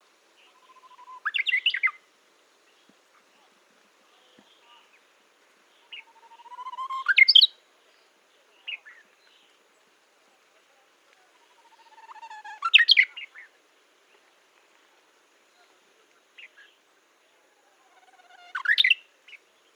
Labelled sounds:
Manchurian Bush Warbler (Horornis canturians)
- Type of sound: song
- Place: Sha Lo Tung, Tai Po, New Territories, Hong Kong, China
- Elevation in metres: 170
- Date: 2004-03-13 08:30
- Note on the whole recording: Shrub and grass. 12.5 s gap removed after 6th strophe. Normalised, 12dB HP 600Hz